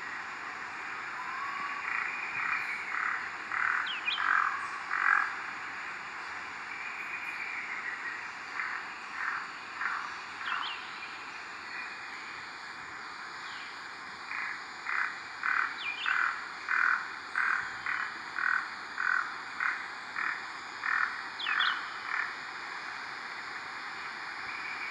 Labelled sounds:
Guianan Toucanet (Selenidera piperivora)